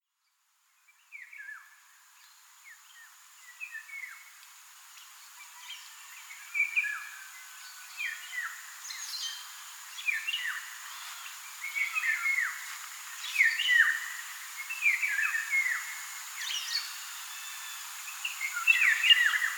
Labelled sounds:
Eurasian Golden Oriole (Oriolus oriolus)
- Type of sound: call, song
- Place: Vigonza, Provincia di Padova, Veneto, Italy
- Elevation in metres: 10
- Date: 2017-07-08 05:00